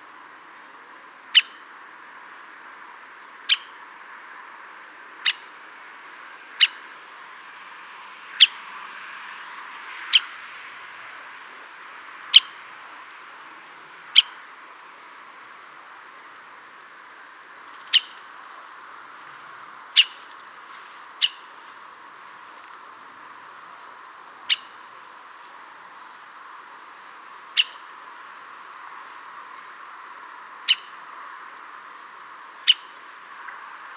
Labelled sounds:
Syrian Woodpecker (Dendrocopos syriacus)